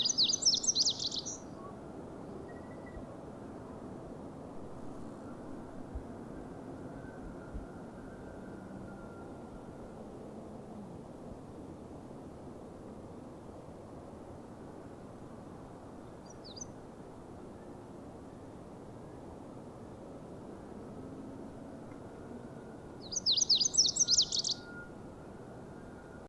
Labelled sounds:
Lazuli Bunting (Passerina amoena)
- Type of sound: song